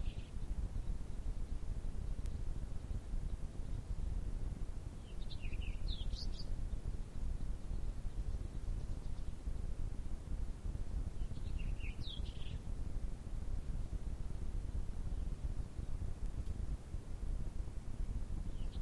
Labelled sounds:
Little Rock Thrush (Monticola rufocinereus)
- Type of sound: song